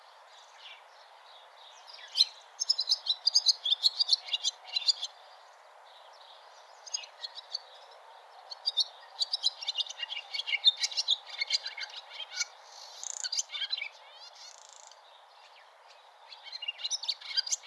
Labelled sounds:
Barn Swallow (Hirundo rustica)
- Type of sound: song
- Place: Berlin, Berlin, Germany
- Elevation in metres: 30
- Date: 2017-05-17 06:30